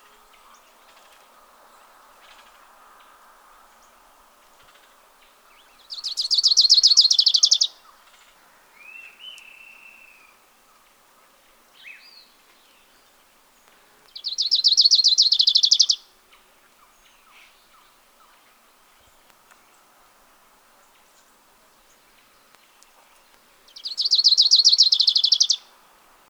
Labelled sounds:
Grace's Warbler (Setophaga graciae)
- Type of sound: song